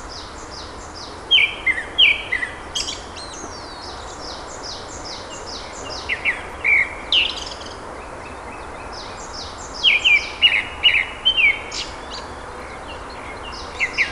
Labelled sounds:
Grey-backed Thrush (Turdus hortulorum)
- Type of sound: song